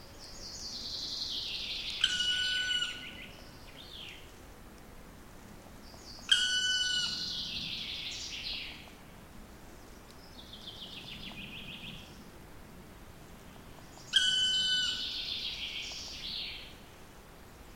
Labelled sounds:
Black Woodpecker (Dryocopus martius)
- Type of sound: alarm call
- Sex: female
- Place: Stolowe Mts. National Park, Kłodzko County, Lower Silesian Voivodeship, Poland
- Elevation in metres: 750
- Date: 2017-05-09 17:00
- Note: near the nest-hole